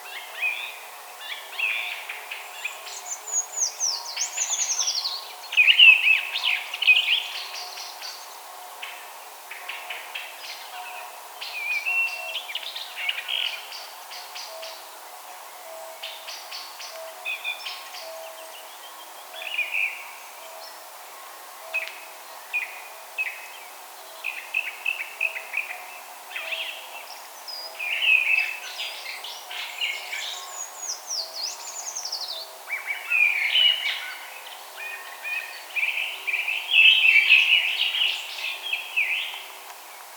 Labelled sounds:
Eurasian Treecreeper (Certhia familiaris)
- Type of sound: song
- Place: Gemeinde Dünserberg (near Dünserberg), Feldkirch, Vorarlberg, Austria
- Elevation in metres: 1400
- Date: 2021-03-02 18:00
- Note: at early dusk